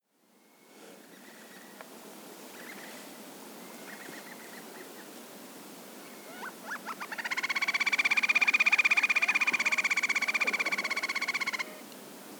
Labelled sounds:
Andean Flicker (Colaptes rupicola)
- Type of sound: begging call, call
- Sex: female, male
- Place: Parinacota, XV Region, Chile
- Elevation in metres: 4400
- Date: 2019-08-03 10:00